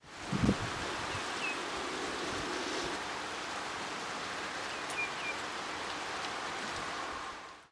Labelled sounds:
Common Greenshank (Tringa nebularia)
- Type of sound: nocturnal flight call
- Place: Arles, Bouches-du-Rhône, Provence-Alpes-Côte d'Azur, France
- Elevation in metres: 0
- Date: 2020-08-30 05:30
- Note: rainy night